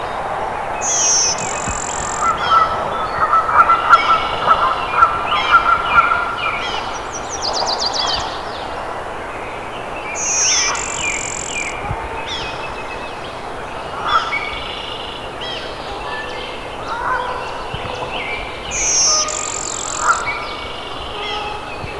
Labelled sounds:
Blue-winged Warbler (Vermivora cyanoptera)
- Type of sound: song
- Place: Michigan, Port Huron SGA, United States
- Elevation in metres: 210
- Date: 2007-05-20